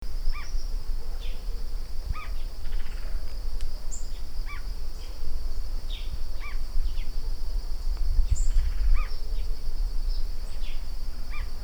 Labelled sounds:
Plain Antvireo (Dysithamnus mentalis)
- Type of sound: call
- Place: Distrito Metropolitano de Quito, Pichincha, Parroquia Nanegalito, Nueva Granada, Hacienda Los Yumbos, Ecuador
- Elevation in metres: 1600
- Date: 2020-08-16 09:03